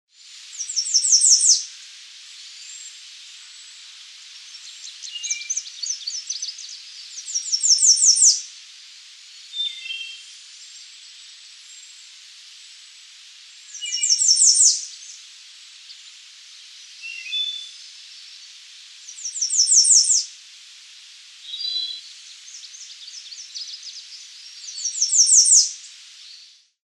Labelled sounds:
American Redstart (Setophaga ruticilla)
- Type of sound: song
- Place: Devil Den's SP, AR, United States
- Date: 1999-04-25 07:00
- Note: ID certainty 100%. (Archiv. tape 73 side A track 24 seq. A)